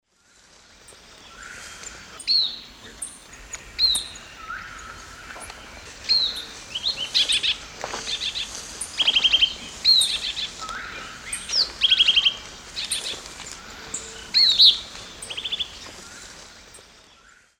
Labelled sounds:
Thick-billed Euphonia (Euphonia laniirostris)
- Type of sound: song
- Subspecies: hypoxantha
- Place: Guayas: Cerro Blanco, Ecuador
- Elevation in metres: 50